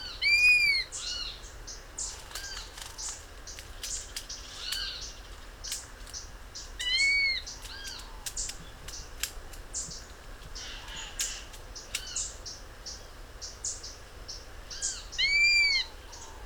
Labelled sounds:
Dusky-capped Flycatcher (Myiarchus tuberculifer)
- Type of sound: call
- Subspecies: querulus
- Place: Isla del Rey, Nayarit, San Blas, Nayarit, Mexico
- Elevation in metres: 10
- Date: 2019-02-01 09:30